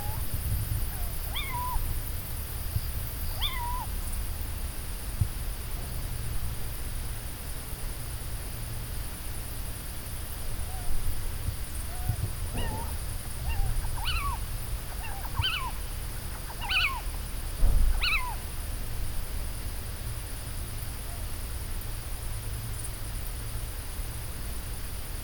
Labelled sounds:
Little Owl (Athene noctua)
- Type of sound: call
- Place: Atessa, Provincia di Chieti, Abruzzo, Italy
- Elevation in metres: 240
- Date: 2023-08-08 21:00